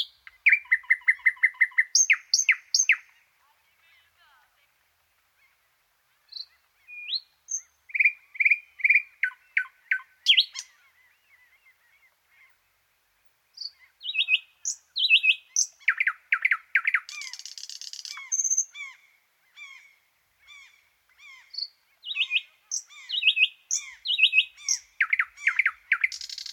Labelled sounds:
Thrush Nightingale (Luscinia luscinia)
- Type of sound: song